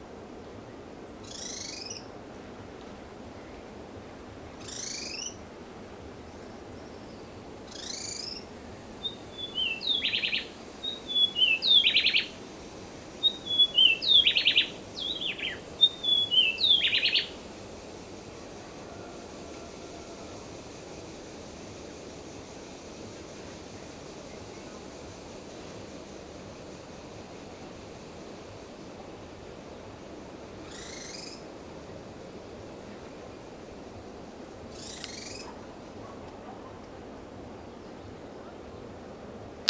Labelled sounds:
Rufous-breasted Wren (Pheugopedius rutilus)
- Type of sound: call